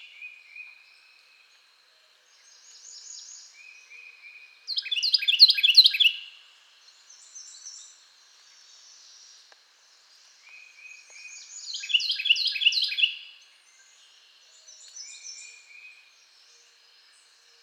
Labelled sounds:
Carolina Wren (Thryothorus ludovicianus)
- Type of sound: song